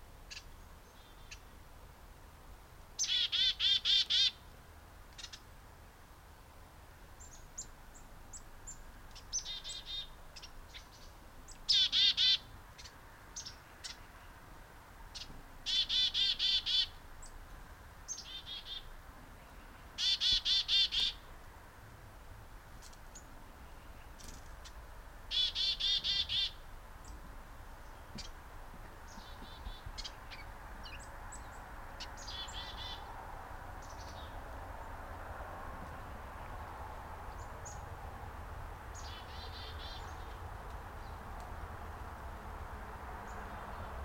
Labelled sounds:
Black-capped Chickadee (Poecile atricapillus)
- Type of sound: call